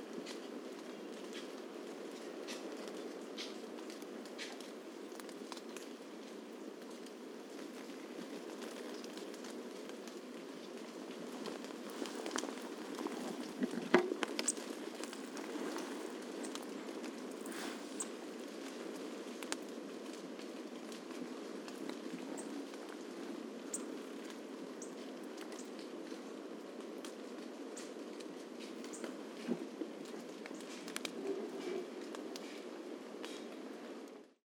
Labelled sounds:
Sword-billed Hummingbird (Ensifera ensifera)
- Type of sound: call